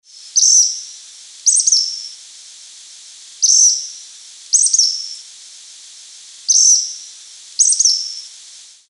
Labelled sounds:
Black Phoebe (Sayornis nigricans)
- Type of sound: song
- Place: Rio Arrazayal, Salta, Argentina